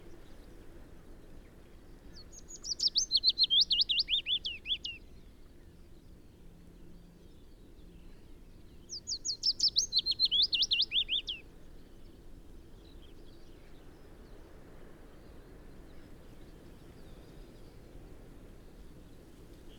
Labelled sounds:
Willow Warbler (Phylloscopus trochilus)
- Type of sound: song
- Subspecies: trochilus
- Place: Ryedale District, (near Helperthorpe), North Yorkshire, England, United Kingdom
- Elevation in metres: 80
- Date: 2019-05-30 05:34